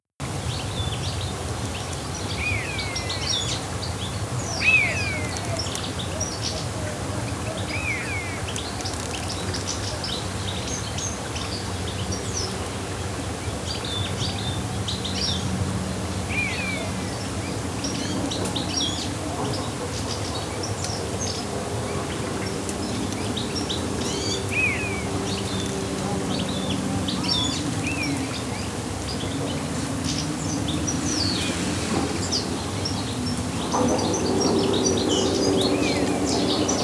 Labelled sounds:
Common Buzzard (Buteo buteo)
- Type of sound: flight call
- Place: Santa Maria, Tavira, Faro, Portugal
- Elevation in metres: 10
- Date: 2018-12-07 11:34